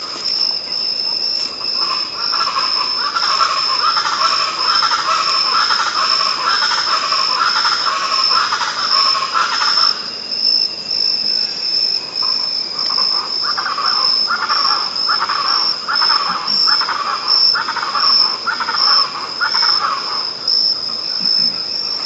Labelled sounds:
Speckled Chachalaca (Ortalis guttata)
- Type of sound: song
- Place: Santa María, Boyacá, Colombia
- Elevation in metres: 800
- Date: 2016-06-22 16:30